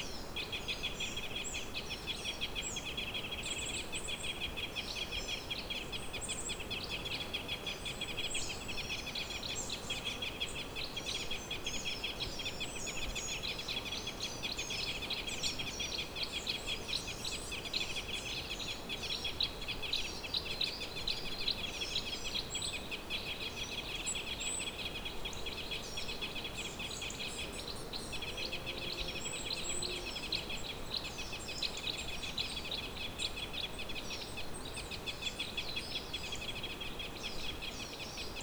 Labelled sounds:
Red Crossbill (Loxia curvirostra)
- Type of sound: call
- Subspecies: curvirostra
- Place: Partizánska Ľupča, Liptovský Mikuláš District, Žilina Region, Slovakia
- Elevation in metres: 1200
- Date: 2013-08-01 07:30
- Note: Not modified. No exact coordinates. Near Magurka